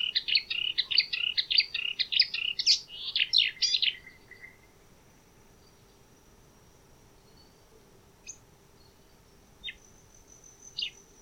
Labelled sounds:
Marsh Warbler (Acrocephalus palustris)
- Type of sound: song